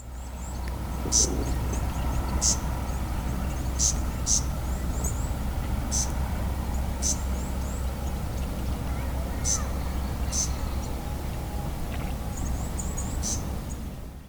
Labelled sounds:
Tawny-flanked Prinia (Prinia subflava)
- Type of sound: alarm call
- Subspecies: subflava
- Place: Koudougou, Centre-Ouest, Burkina Faso
- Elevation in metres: 300
- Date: 2013-03-24 06:40